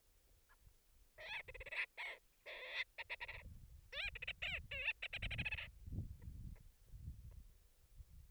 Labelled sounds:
Swinhoe's Storm Petrel (Hydrobates monorhis)
- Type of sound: call
- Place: Selvagem Grande (central plateau / planalto central), Região Autónoma da Madeira (Madeira), Portugal
- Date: 2008-06-16 02:03
- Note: No filtering was used; male and female called in sequence, the female replying to the male initial call. Both were inside a stone-wall (possible burrow) and were not seen